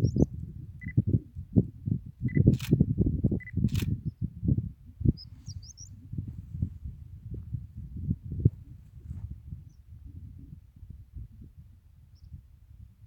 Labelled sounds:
Horned Lark (Eremophila alpestris)